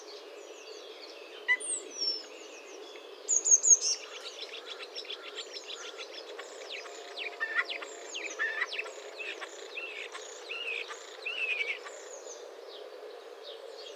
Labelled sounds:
Common Starling (Sturnus vulgaris)
- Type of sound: imitation, song
- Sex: male
- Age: adult
- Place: Feuguerolles-Bully (Feuguerolles bourg), Calvados, Normandie, France
- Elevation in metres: 60
- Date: 2024-04-14 11:02
- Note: Imitations of Barn swallow, Hen & Eurasian magpie (at the very end). Blue tit (real one, not an imitation) at 00:03